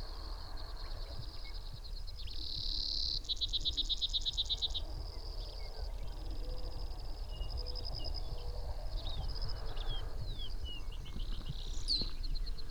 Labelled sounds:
Brewer's Sparrow (Spizella breweri)
- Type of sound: song